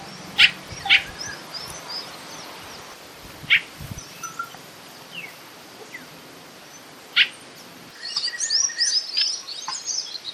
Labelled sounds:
Scarlet-throated Tanager (Compsothraupis loricata)
- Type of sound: song
- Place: Araripe, Ceara, Brazil
- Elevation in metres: 800
- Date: 2019-01-06 8:32